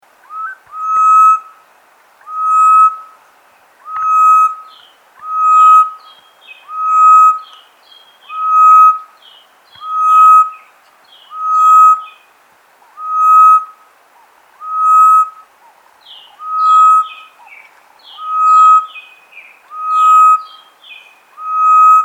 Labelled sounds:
Grey-headed Bushshrike (Malaconotus blanchoti)
- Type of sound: song
- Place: Melka Ghuba, Oromia, Ethiopia
- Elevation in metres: 750
- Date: 2015-12-20